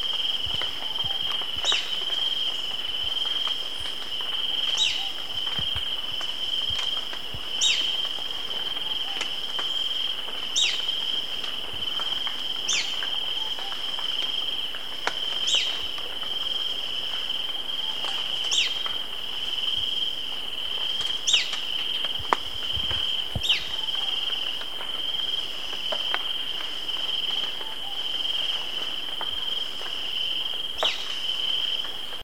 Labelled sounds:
Yellow-throated Spadebill (Platyrinchus flavigularis)
- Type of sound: call